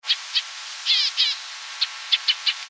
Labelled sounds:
Saffron-cowled Blackbird (Xanthopsar flavus)
- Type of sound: call
- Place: Estancia La Esquina, Perdices, Entre Rios, Argentina
- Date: 1997-12-07